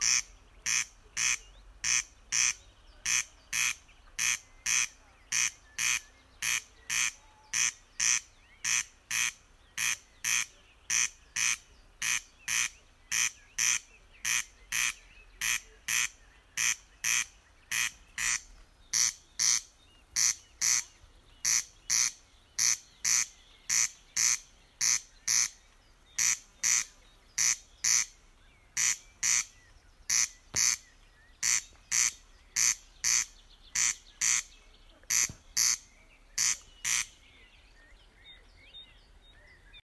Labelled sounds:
Corn Crake (Crex crex)
- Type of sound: song
- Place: Velké Karlovice, Vsetín, Zlínský kraj, Czech Republic
- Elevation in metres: 550
- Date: 2018-06-09 17:00